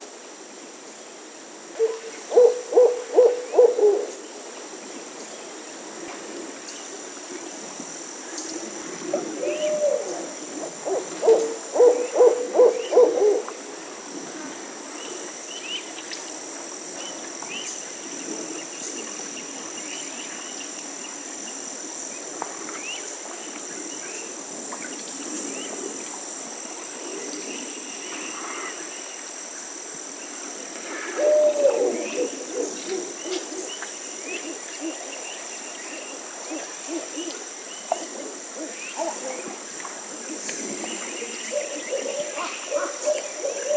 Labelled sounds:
Barred Owl (Strix varia)
- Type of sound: call
- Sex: female, male
- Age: adult
- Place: Fort Drum Conservation Area, Okeechobee County, Florida, United States
- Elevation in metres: 10
- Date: 2020-02-19 17:39
- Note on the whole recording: Male female pair calling from back in a swamp. It was quite early and quite light, the first vocalization I heard from them for the evening. This pair continued to call on a regular basis throughout the night utilizing a variety of calls